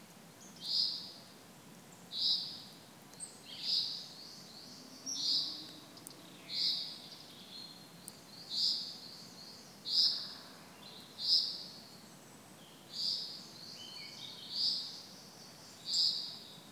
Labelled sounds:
Common Chaffinch (Fringilla coelebs)
- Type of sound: call